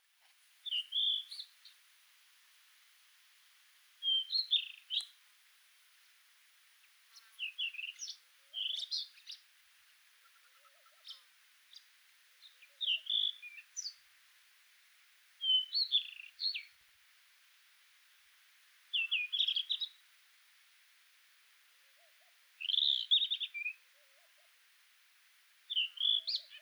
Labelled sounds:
Rufous-tailed Scrub Robin (Cercotrichas galactotes)
- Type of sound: song
- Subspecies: minor
- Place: Lompoul, Louga Region, Senegal
- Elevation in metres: 20
- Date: 2017-12-27 09:30
- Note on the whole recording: Probably resident ssp. minor